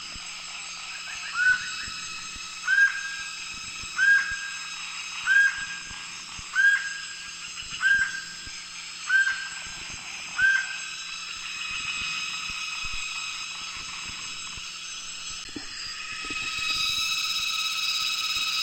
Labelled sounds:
Shovel-billed Kookaburra (Clytoceyx rex)
- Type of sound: song
- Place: Dabra, Southern Mamberamo basin, Papua, Indonesia
- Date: 2000-09-12 18:00